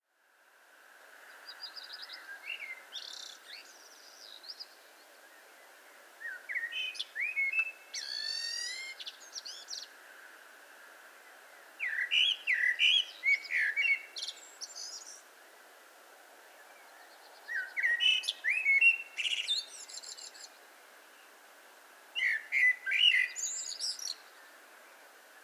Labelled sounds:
Common Blackbird (Turdus merula)
- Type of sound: song
- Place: Tychy Hetmańska (near Tychy), Tychy, śląskie, Poland
- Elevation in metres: 260
- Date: 2020-04-16 04:37